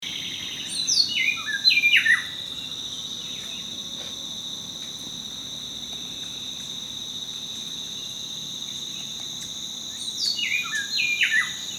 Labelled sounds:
Sooty-headed Wren (Pheugopedius spadix)
- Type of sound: call
- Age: adult
- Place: La Vega, Cundinamarca, Colombia
- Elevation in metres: 1300
- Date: 2022-11-14 09:00